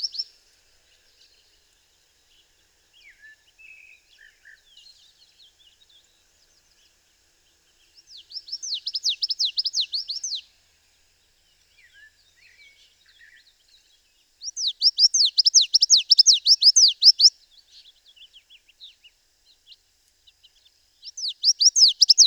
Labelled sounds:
Hooded Yellowthroat (Geothlypis nelsoni)
- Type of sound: song